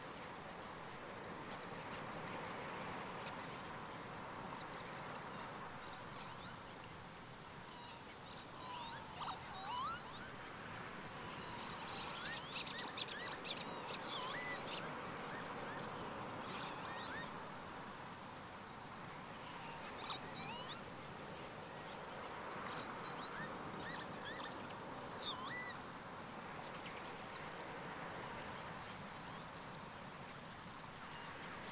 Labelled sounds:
Northern Lapwing (Vanellus vanellus)
- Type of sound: nocturnal flight call